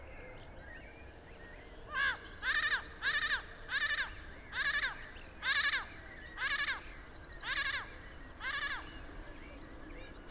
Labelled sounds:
Yellow-headed Amazon (Amazona oratrix)
- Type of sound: call
- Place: Oaxaca, San Augustin Etla, terreno de Golf, Mexico
- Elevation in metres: 1700
- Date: 2020-05-08 18:30
- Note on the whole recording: wildtronics mono amplified, tascam dr 05 Bird alone, before, they were 2 and one diseaperred, who know why. They are escaped. Not native of this place. this bird is calling around to find a buddy